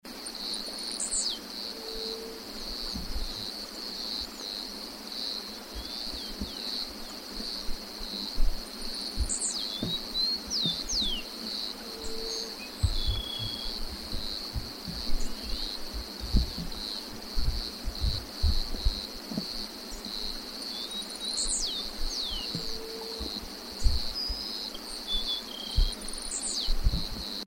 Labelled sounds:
Blue-black Grassquit (Volatinia jacarina)
- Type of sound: song
- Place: Porto Ferreira, São Paulo, Brazil
- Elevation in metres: 600
- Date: 2010-11-10 15:00